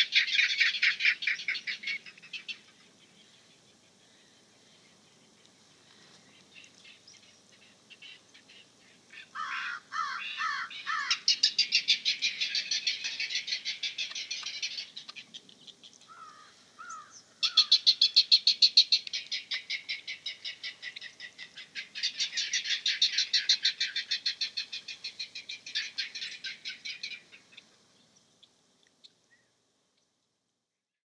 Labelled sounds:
Clapper Rail (Rallus crepitans)